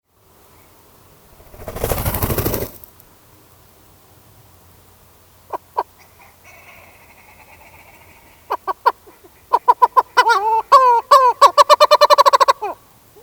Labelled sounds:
Willow Ptarmigan (Lagopus lagopus)
- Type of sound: call
- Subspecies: scotica
- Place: Isle of Skye Quarry, Holmfirth, West Yorkshire, England, United Kingdom
- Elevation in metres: 440
- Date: 2020-11-07 08:05
- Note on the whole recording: Unattended recording